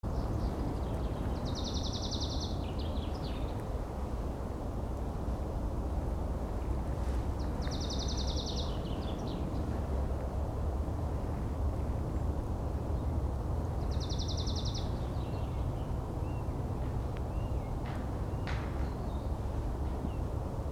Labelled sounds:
Marsh Tit (Poecile palustris)
- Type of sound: song
- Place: Cheboksary, Gorod Cheboksary, Chuvashia, Russian Federation
- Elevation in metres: 180
- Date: 2020-04-14 17:00